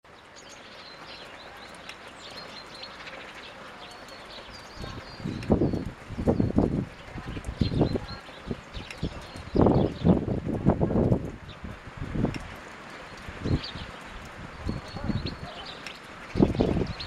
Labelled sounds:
House Sparrow (Passer domesticus)
- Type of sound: call
- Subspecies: domesticus
- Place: Toky, Pidvolochys'kyi district, Ternopil's'ka oblast, Ukraine
- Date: 2017-12-06 12:44